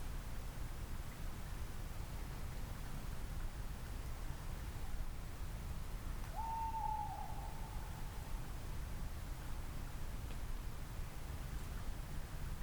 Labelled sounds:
Tawny Owl (Strix aluco)
- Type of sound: song